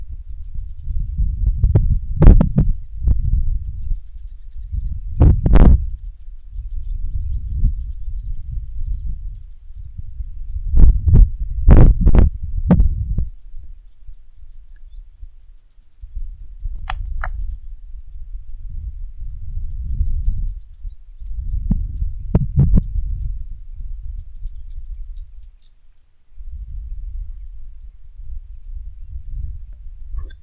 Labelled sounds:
Northern Brown-throated Weaver (Ploceus castanops)
- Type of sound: song
- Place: Mabamba Swamp, Uganda
- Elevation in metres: 1100
- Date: 2023-06-24 17:30